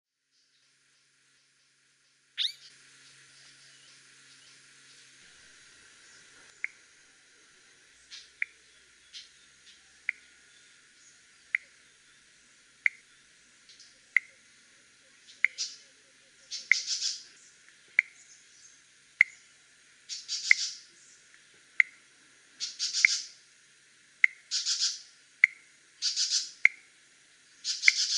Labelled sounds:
Orange Fruit Dove (Ptilinopus victor)
- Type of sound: song
- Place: Bobby's Farm, Nabogiono, Waiyevo, Taveuni, Fiji
- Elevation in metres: 10
- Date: 2012-06-19 15:55
- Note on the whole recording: Complete call series. Note the sneezed squeal in the beginning. Call series typically gets out of rythm and dies away in the end. Big BULA and HUGE thank you to Naresh (Bobby) Shankaran for an amazing walk through his forest paradise. Keep up the great spirit! Recording equipment: Telinga Pro 7 stereo dat mic, sound devices 702